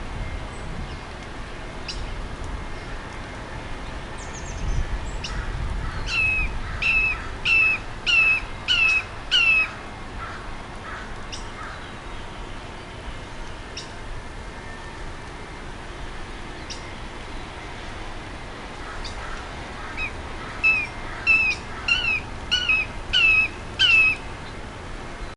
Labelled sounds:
Red-shouldered Hawk (Buteo lineatus)
- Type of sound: begging call